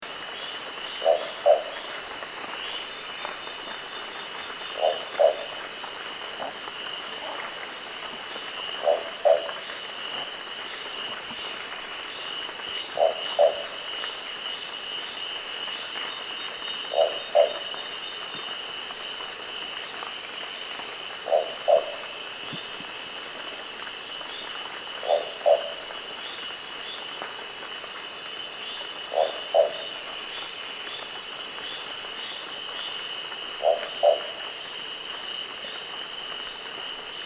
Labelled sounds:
Halmahera Boobook (Ninox hypogramma)
- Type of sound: song
- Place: north of Weda Resort, Central Halmahera, North Maluku (approx location), Indonesia
- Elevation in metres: 120
- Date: 2017-08-15 17:55